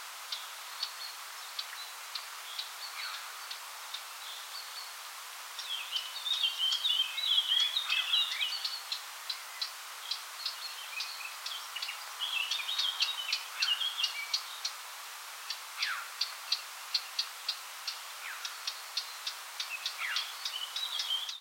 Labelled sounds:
Red-billed Chough (Pyrrhocorax pyrrhocorax)
- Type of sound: call